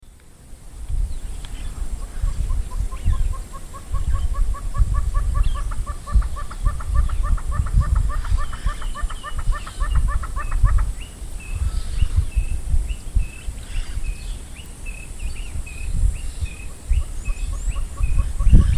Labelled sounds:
Northern Red-billed Hornbill (Tockus erythrorhynchus)
- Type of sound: call
- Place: Zam area, Burkina Faso
- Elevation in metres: 280
- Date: 2011-05-15 08:20
- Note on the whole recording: Calls by presumed pair